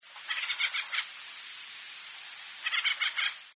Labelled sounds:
Acorn Woodpecker (Melanerpes formicivorus)
- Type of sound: song
- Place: Nicaragua Tisey-Estanzuela, Nicaragua
- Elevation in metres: 1200